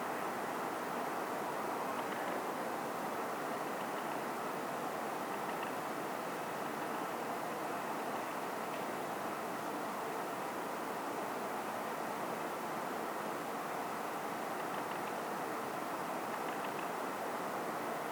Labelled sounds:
Common Moorhen (Gallinula chloropus)
- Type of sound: call, flight call, nocturnal flight call
- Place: Montpellier, Hérault, Occitanie, France
- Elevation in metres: 30
- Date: 2020-04-10 03:52
- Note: During nocturnal migration recording. LS12 + Sennheiser ME66. Raw recording. A bit turdidae like